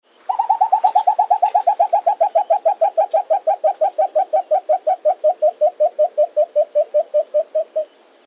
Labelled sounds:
Malagasy Coucal (Centropus toulou)
- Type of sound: song
- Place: Isalo NP, Ihosy, Fianarantsoa Province, Madagascar
- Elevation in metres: 850
- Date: 2019-08-08